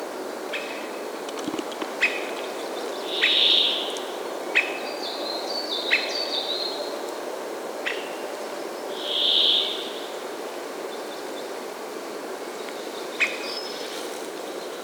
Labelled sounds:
Eurasian Three-toed Woodpecker (Picoides tridactylus)
- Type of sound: alarm call
- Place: Murino, Slyudyansky District, Irkutskaya oblast', Russian Federation
- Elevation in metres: 460
- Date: 2019-06-19 14:00